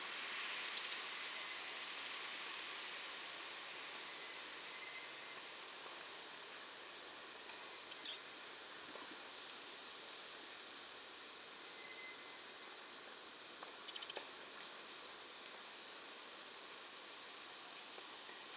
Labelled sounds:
Spotted Flycatcher (Muscicapa striata)
- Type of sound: begging call, call
- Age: juvenile
- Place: Tartu, Tartu City, Tartu maakond, Estonia
- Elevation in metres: 70
- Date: 2020-07-06 21:00